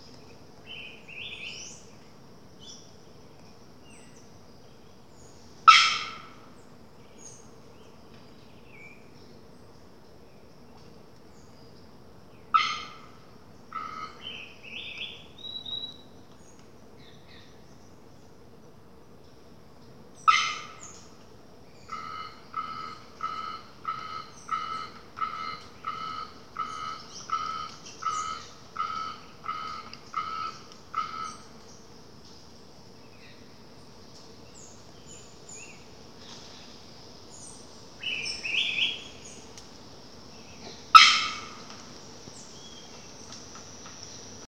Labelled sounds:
Araripe Manakin (Antilophia bokermanni)
- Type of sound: song